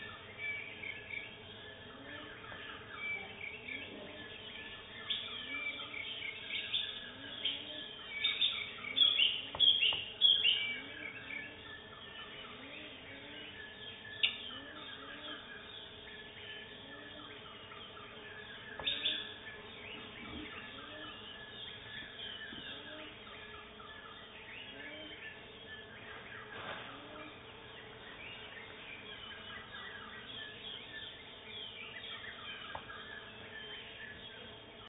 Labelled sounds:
Lemon Dove (Columba larvata)
- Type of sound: call